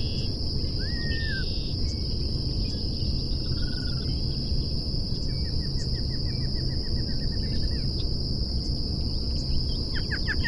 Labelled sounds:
Barred Antshrike (Thamnophilus doliatus)